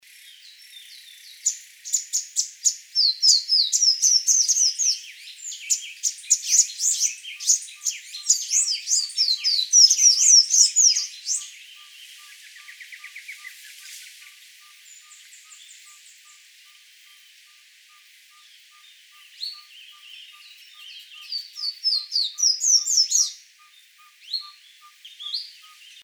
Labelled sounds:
Golden-crowned Warbler (Basileuterus culicivorus)
- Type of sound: call, song
- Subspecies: hypoleucus
- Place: 10 km S Pocone on Transpantaneira, Mato Grosso, Brazil
- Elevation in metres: 115
- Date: 2011-02-23 08:35
- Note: Response to playback (of B. culicivorus) from a pair in semi-evergreen woodland. Part of a mixed-species flock being drawn in by Glaucidium imitation (audible on recording)